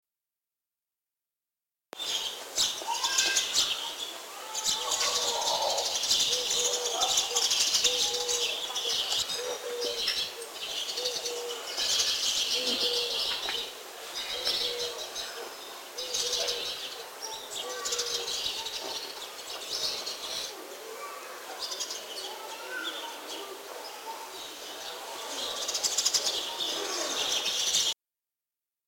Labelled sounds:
House Sparrow (Passer domesticus)
- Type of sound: alarm call, call, flight call
- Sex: female, male
- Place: Santa Maria, Mato Santo Espírito(near Tavira), Tavira, Faro, Portugal
- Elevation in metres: 30
- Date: 2018-08-15 19:44